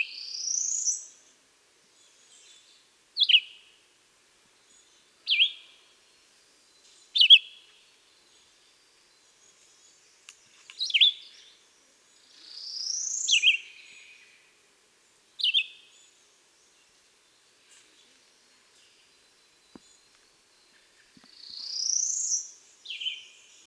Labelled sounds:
Northern Parula (Setophaga americana)
- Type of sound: song